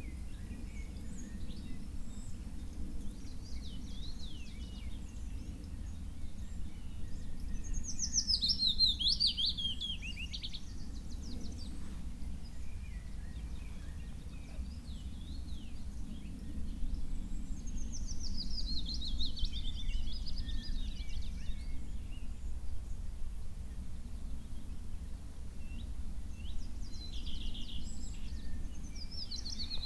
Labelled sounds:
Willow Warbler (Phylloscopus trochilus)
- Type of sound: song